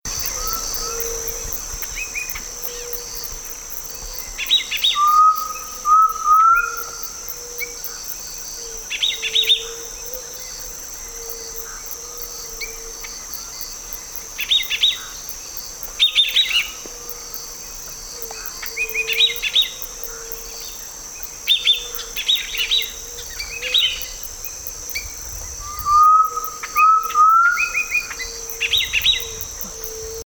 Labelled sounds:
Velvet-fronted Grackle (Lampropsar tanagrinus)
- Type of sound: call, song
- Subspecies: boliviensis
- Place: Mamore, Departamento del Beni, Bolivia
- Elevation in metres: 150
- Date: 2019-04-07 17:35